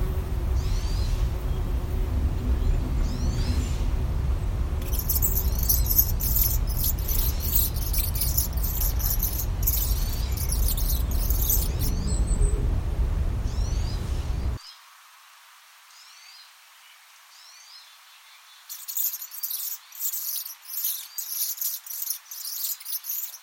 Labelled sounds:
Anna's Hummingbird (Calypte anna)
- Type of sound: song